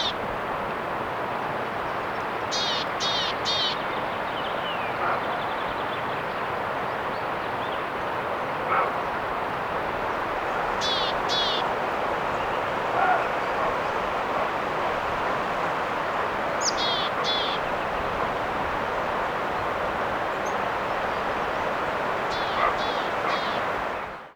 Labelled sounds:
Willow Tit (Poecile montanus)
- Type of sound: call